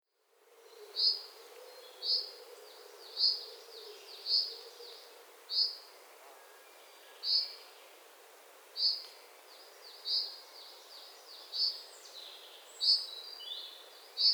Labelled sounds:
Common Chaffinch (Fringilla coelebs)
- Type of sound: call, song
- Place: Naturpark Stromberg-Heuchelberg, Baden-Württemberg, Germany
- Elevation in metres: 420
- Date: 2014-05-10
- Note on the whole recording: Early afternoon